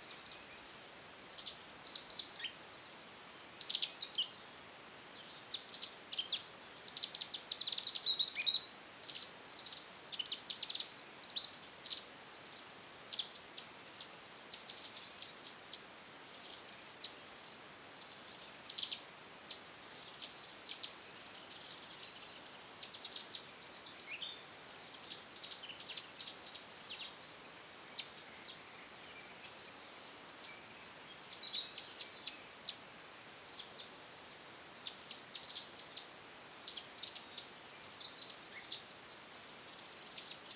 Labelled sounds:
Reunion Olive White-eye (Zosterops olivaceus)
- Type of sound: call